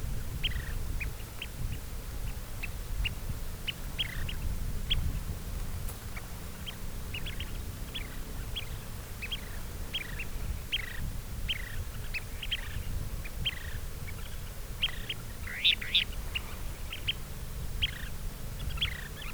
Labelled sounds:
Kentish Plover (Charadrius alexandrinus)